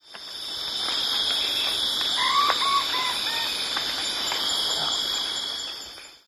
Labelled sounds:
Blyth's Frogmouth (Batrachostomus affinis)
- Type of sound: call
- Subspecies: continentalis
- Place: Taman Negara, Pahang, Malaysia
- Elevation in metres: 100
- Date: 2017-08-30 22:30